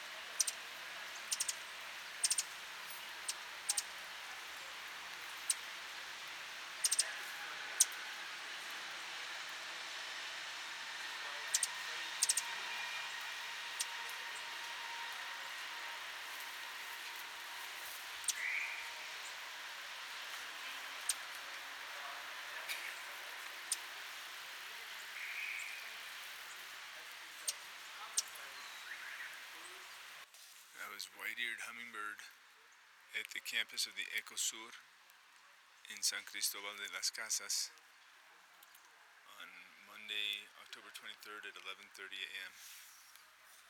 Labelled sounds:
White-eared Hummingbird (Basilinna leucotis)
- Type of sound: flight call